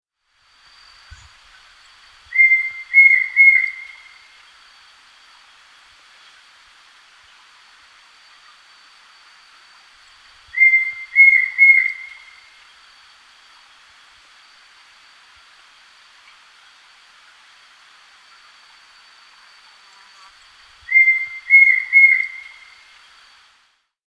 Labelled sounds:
White-bellied Antpitta (Grallaria hypoleuca)
- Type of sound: song
- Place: RNA Reinita Cielo Azul, San Vicente de Chucurí, Santander, Colombia, 1900m, N
- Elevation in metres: 1900
- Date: 2011-01-31 09:00